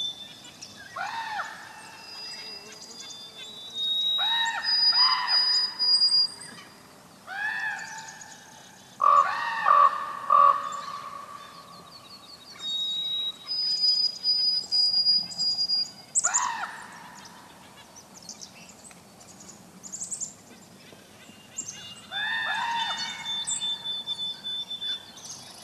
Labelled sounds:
Northern Raven (Corvus corax)